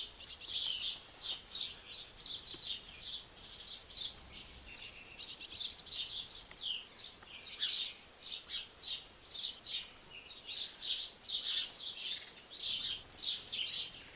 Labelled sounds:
House Sparrow (Passer domesticus)